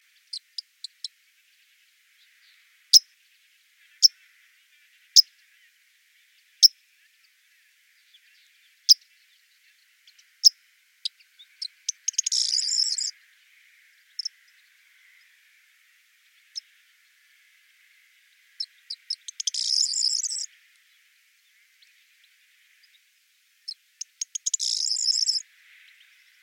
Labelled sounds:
Corn Bunting (Emberiza calandra)
- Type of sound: call, song
- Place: Cortijo Salinas, Montecorto, Málaga, Andalucía, Spain
- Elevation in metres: 460
- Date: 2016-10-05 07:00
- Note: Zoom H5 and Telinga left overnight in pastures